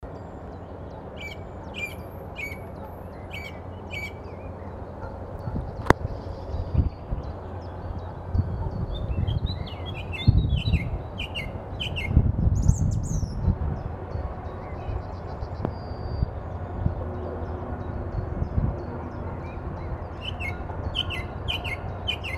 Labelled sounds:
Song Thrush (Turdus philomelos)
- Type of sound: song
- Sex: male
- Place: Rozvadiv, Mykolaivs'kyi district, Lviv Oblast, Ukraine
- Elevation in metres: 240
- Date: 2018-06-15 19:30